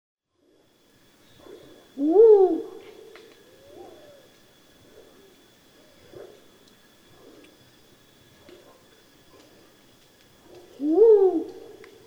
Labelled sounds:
African Wood Owl (Strix woodfordii)